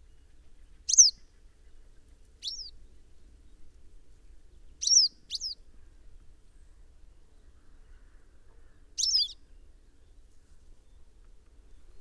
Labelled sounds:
Western Yellow Wagtail (Motacilla flava)